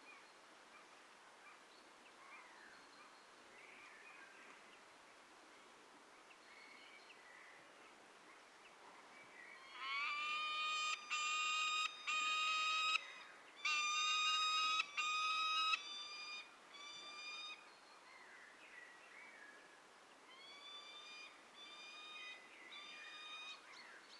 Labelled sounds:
Peregrine Falcon (Falco peregrinus)
- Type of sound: alarm call